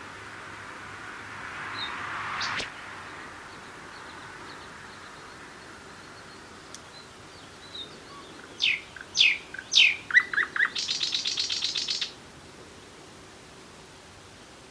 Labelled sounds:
Thrush Nightingale (Luscinia luscinia)
- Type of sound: song